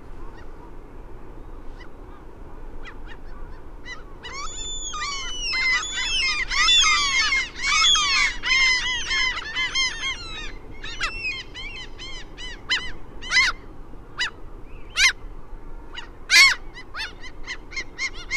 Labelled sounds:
Common Gull (Larus canus)